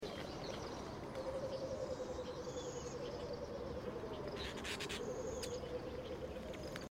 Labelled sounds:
White-browed Coucal (Centropus superciliosus)
- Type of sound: song
- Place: Alsawalimah, Sabya, Jazan Province, Saudi Arabia
- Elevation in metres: 40
- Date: 2022-08-19 11:30